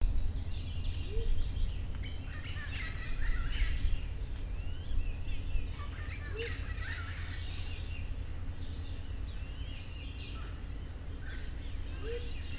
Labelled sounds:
Whooping Motmot (Momotus subrufescens)
- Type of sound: song
- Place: Gamboa, Colon province, Panama
- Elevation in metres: 60
- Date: 2017-03-25 06:34
- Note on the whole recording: Singing from a tree in a backyard in Gamboa